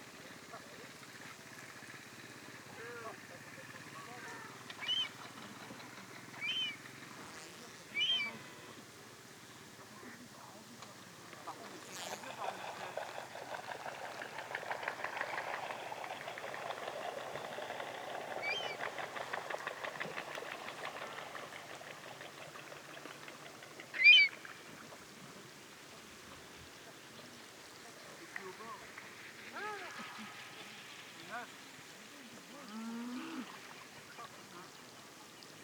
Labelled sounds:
Pallas's Gull (Ichthyaetus ichthyaetus)
- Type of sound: flight call
- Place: Ögiy, Ulziit, Arkhangai, Mongolia
- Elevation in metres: 1300
- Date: 2022-09-08 19:00